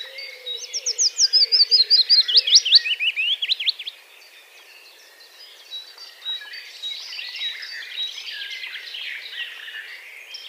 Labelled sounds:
Willow Warbler (Phylloscopus trochilus)
- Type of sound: song